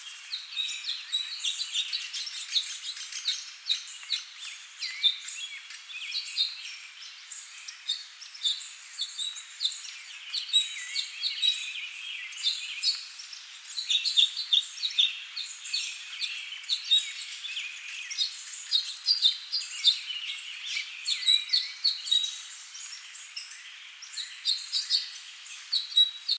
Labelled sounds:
House Finch (Haemorhous mexicanus)
- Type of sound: song
- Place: Hendrix Habitat - Fairview, Williamson County, Tennessee, United States
- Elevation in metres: 260
- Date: 2019-05-05 08:00
- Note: BirdGenie on iPhone 10 XS Pro